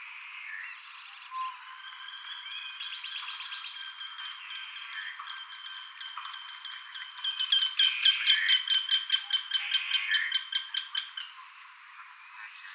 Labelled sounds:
Nubian Woodpecker (Campethera nubica)
- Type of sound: call, flight call
- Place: Maiella (near Kongoni), Naivasha, Nakuru County, Kenya
- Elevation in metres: 1900
- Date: 2022-04-12 16:00